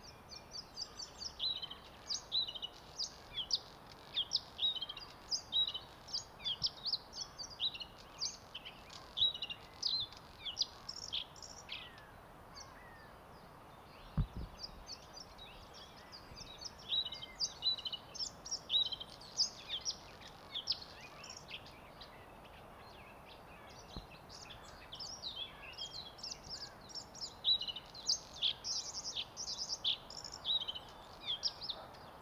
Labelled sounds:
Bluethroat (Luscinia svecica)
- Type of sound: song